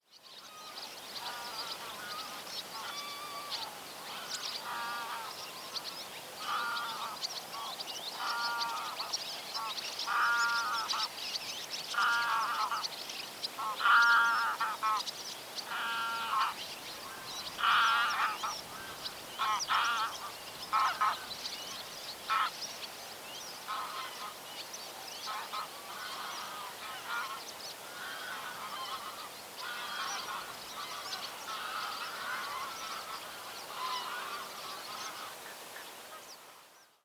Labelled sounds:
Greylag Goose (Anser anser)
- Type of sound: call
- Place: Haeska, Lääne maakond, Estonia
- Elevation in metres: 0
- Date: 2022-08-19 23:30